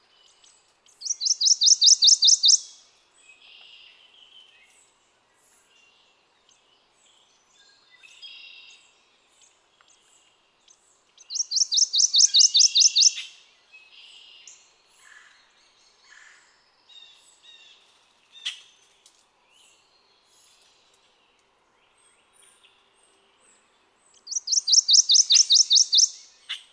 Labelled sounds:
Prothonotary Warbler (Protonotaria citrea)